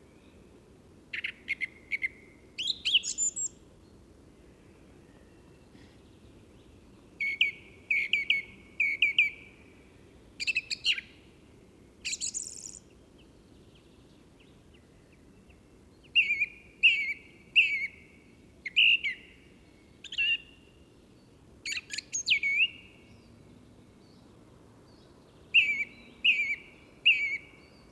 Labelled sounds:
Song Thrush (Turdus philomelos)
- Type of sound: song